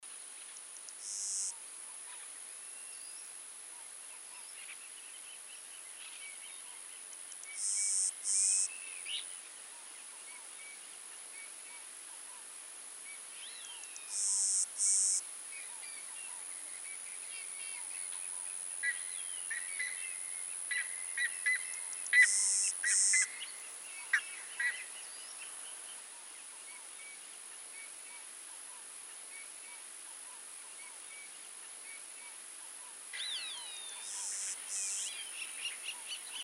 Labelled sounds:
Yellow-browed Sparrow (Ammodramus aurifrons)
- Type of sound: song
- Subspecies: apurensis
- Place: Reserva Patevaca, Finca Pastora, Arauca, Colombia
- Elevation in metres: 130
- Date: 2022-11-06 08:30